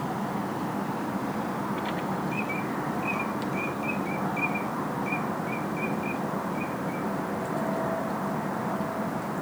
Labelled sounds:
Eurasian Teal (Anas crecca)
- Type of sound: flight call, nocturnal flight call
- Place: Ida Gerhard, Netherlands
- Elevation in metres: 10
- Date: 2023-03-18 00:37